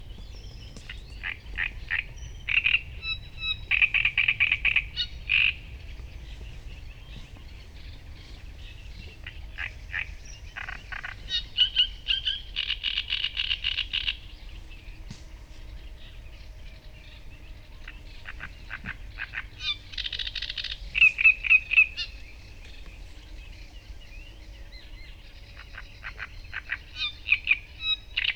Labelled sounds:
Great Reed Warbler (Acrocephalus arundinaceus)
- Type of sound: song
- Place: Stallviken, Trögden, Uppland, Sweden
- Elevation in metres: 0
- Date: 2023-06-25 01:47